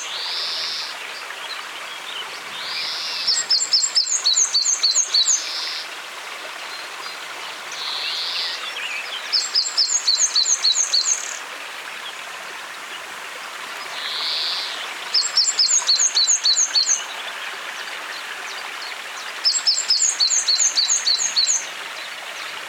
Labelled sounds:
Coal Tit (Periparus ater)
- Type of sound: song